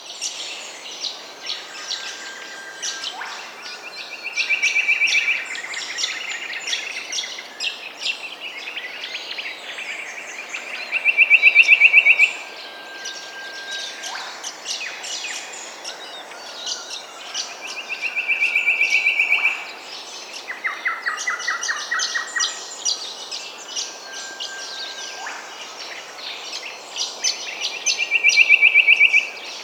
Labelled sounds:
White-throated Treecreeper (Cormobates leucophaea)
- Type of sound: song
- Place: Maroochy Wetlands, Bli Bli, Queensland, Australia
- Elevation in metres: 10
- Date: 2015-07-07 07:24